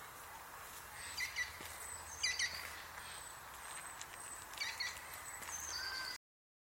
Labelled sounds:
European Green Woodpecker (Picus viridis)
- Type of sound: call
- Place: Dommelplantsoen, Eindhoven, Noord-Brabant, Netherlands
- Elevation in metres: 20
- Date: 2020-09-11 10:02